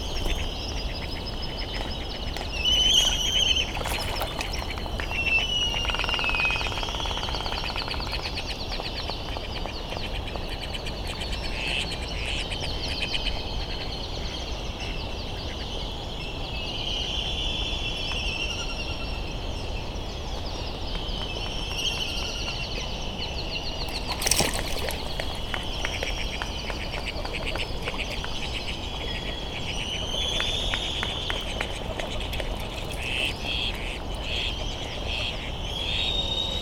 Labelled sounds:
Laysan Duck (Anas laysanensis)
- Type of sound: call